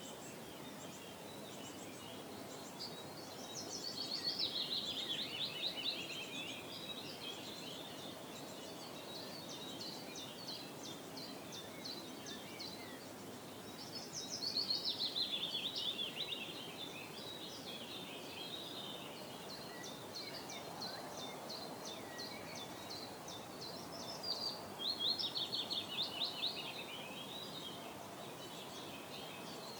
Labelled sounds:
Willow Warbler (Phylloscopus trochilus)
- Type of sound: song